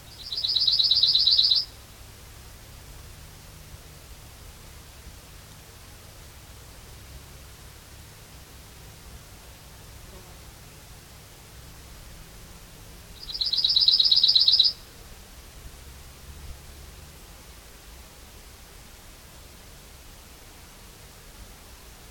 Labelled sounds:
Cirl Bunting (Emberiza cirlus)
- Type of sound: song